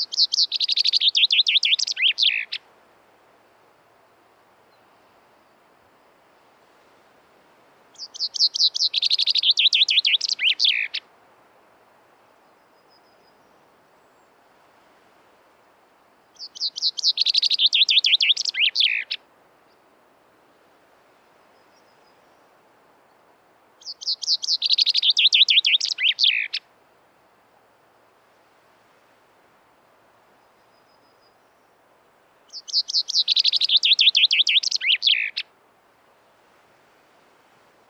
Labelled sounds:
Common Chaffinch (Fringilla coelebs)
- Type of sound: song